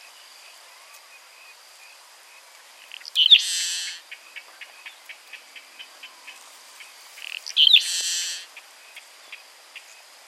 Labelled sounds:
Seaside Sparrow (Ammospiza maritima)
- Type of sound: song